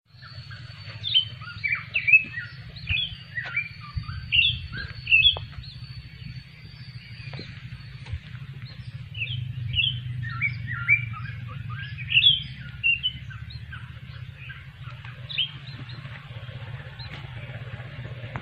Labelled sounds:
Rüppell's Robin-Chat (Cossypha semirufa)
- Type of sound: song
- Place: Loitokitok forest near the outward bound school, Kenya
- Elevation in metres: 1800
- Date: 2021-05-12 9:25